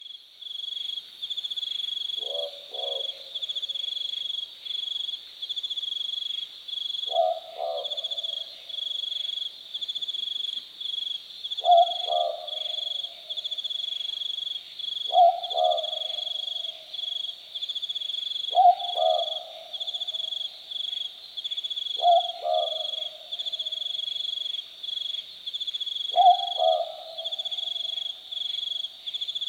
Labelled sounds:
Australian Boobook (Ninox boobook)
- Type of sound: song
- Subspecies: boobook
- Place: Dharug National Park (near Gunderman), New South Wales, Australia
- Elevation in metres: 220
- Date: 2013-11-22 22:30